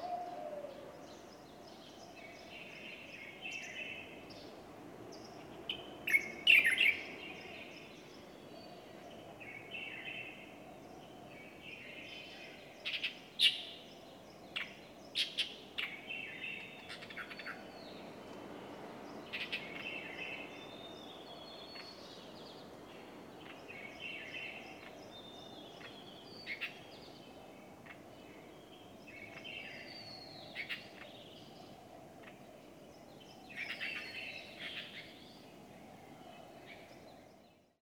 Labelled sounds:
Light-vented Bulbul (Pycnonotus sinensis)
- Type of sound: song